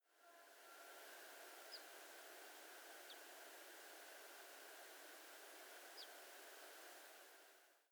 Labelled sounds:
Ortolan Bunting (Emberiza hortulana)
- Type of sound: flight call, nocturnal flight call
- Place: Tychy Hetmańska (near Tychy), Tychy, śląskie, Poland
- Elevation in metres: 260
- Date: 2020-08-17 03:29